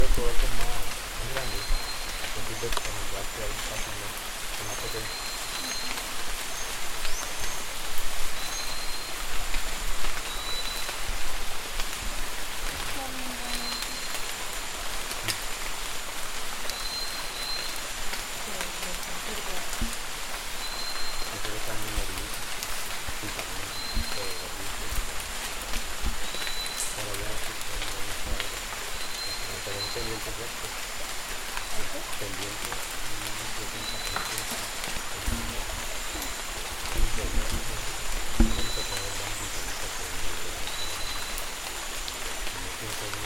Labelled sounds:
Trinidad Euphonia (Euphonia trinitatis)
- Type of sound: song
- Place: Santuario de fauna y flora los Colorados, San Juán Nepomuceno, Bolívar, Colombia
- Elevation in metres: 260
- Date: 2017-08-06 08:00
- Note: One individual heard in a tree into dry forest near a creek. Recording distance was probably 15 meters. individual different from XC382481